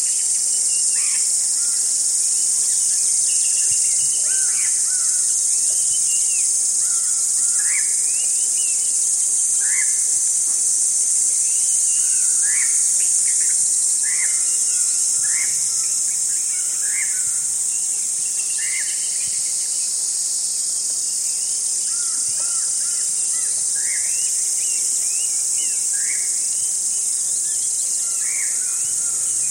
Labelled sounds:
Black-hooded Oriole (Oriolus xanthornus)
- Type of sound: call